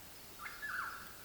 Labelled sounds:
Noisy Friarbird (Philemon corniculatus)
- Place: Spingbrook National Park, Australia
- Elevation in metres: 150
- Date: 2020-11-07 08:00
- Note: Recorded with an AudioMoth 1 metre off the ground in rainforest